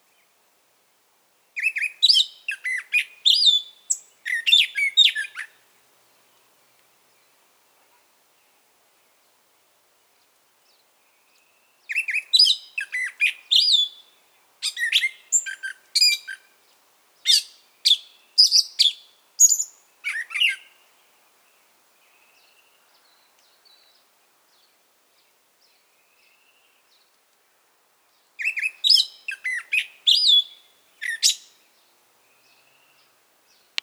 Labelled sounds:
Grey Catbird (Dumetella carolinensis)
- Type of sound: song